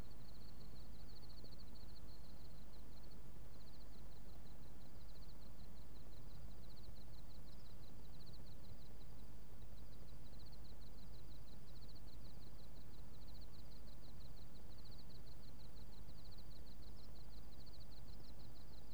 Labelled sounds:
Oceanic field cricket (Teleogryllus oceanicus)
- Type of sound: calling song
- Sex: male
- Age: adult
- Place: Hawaii, Big Island, Hilo University Camp, United States
- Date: 1993-08-04
- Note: Filename: 0682_2te.wav; light: dark; tape no.: SO5/93; filter: cut below 500 Hz; kein direkter Beleg